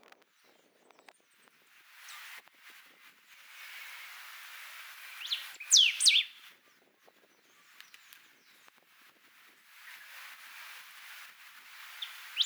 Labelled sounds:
Golden-billed Saltator (Saltator aurantiirostris)
- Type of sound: song